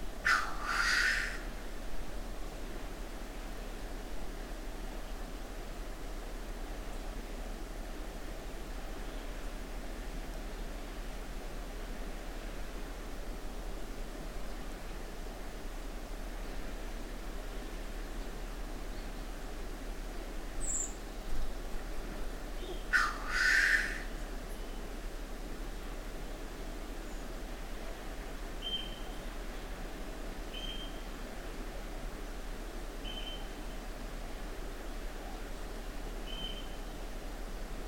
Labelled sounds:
Black Grouse (Lyrurus tetrix)